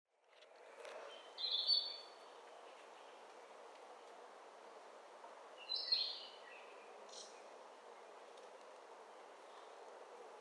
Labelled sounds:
Narcissus Flycatcher (Ficedula narcissina)
- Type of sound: song
- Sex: male
- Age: adult
- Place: Shanghai Botanical Garden, China
- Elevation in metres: 10
- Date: 2020-06-29 13:00